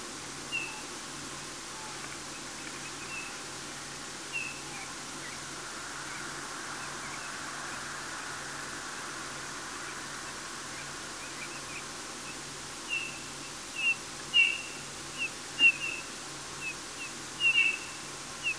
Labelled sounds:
Eurasian Bullfinch (Pyrrhula pyrrhula)
- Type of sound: call
- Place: Straumsbukta SNI, Norway
- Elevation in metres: 15
- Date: 2013-02-03 05:45
- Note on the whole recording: Zoom H4n, Telinga Stereo PIP Recorder left all night, The Zoom creating 2 hour long files as long as there is space on the SD-card